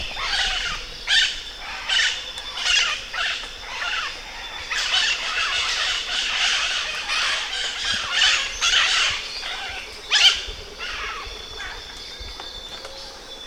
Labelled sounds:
White-eyed Parakeet (Psittacara leucophthalmus)
- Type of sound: flight call
- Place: Caracaraí, Roraima, Brazil
- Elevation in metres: 100
- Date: 2016-01-19 08:00